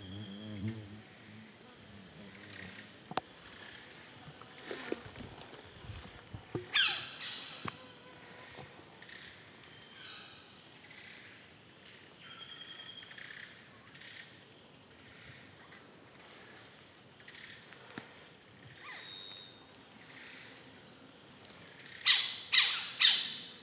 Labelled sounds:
Black-necked Red Cotinga (Phoenicircus nigricollis)